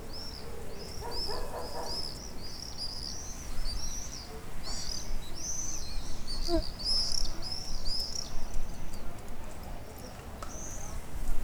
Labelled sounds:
Common Swift (Apus apus)
- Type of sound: flight call
- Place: Bratislava, Bratislava IV, Bratislavský kraj, Slovakia
- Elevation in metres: 160
- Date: 2023-06-04 20:30